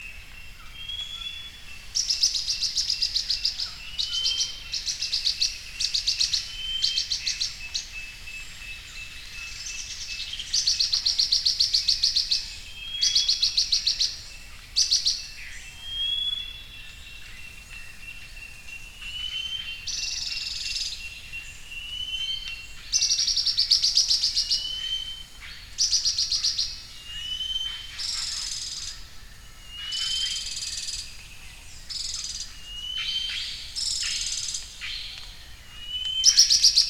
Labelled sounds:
Spot-backed Antbird (Hylophylax naevius)
- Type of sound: call
- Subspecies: ochraceus
- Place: Rio Cristalino Jungle Lodge, Mato Grosso, Brazil
- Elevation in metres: 200
- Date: 2005-07-26 10:00